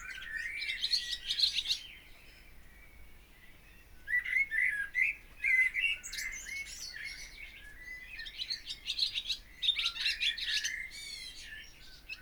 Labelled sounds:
Barn Swallow (Hirundo rustica)
- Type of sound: song